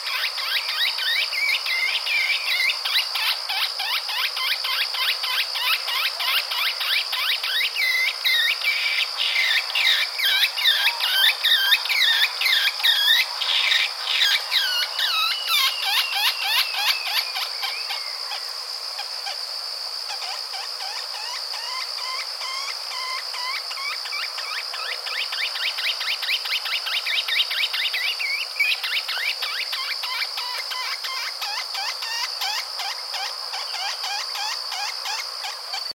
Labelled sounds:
Planalto Woodcreeper (Dendrocolaptes platyrostris)
- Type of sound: song